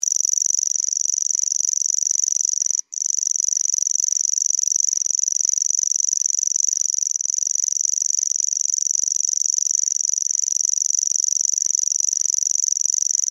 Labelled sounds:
Common Grasshopper Warbler (Locustella naevia)
- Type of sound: song
- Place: Bialowieza, Poland
- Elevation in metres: 170
- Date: 2012-05-21 00:00